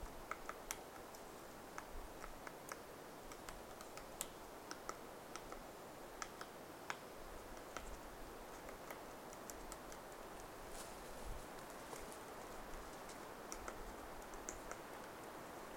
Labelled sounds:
Eurasian Three-toed Woodpecker (Picoides tridactylus)